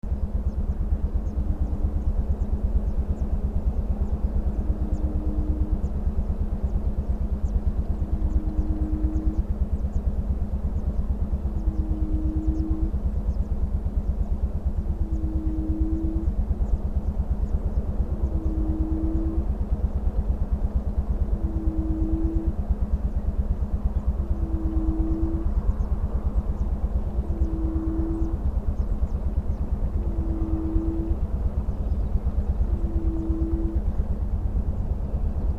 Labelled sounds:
Common Buttonquail (Turnix sylvaticus)
- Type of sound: song
- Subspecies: sylvaticus
- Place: sidi moussa-oualidia, el jadida, marruecos, Morocco
- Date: 2017-06-19